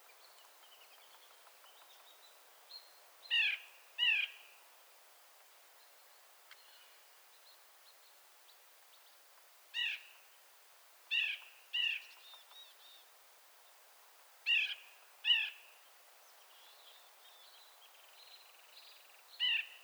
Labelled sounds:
White-breasted Nuthatch (Sitta carolinensis)
- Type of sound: call